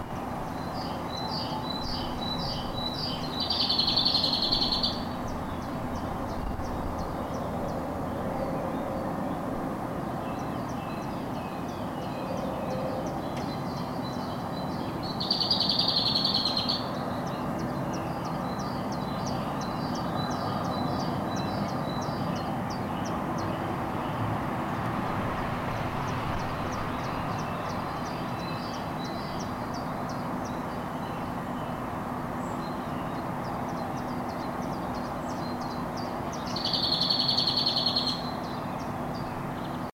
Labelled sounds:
Lesser Whitethroat (Curruca curruca)
- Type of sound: call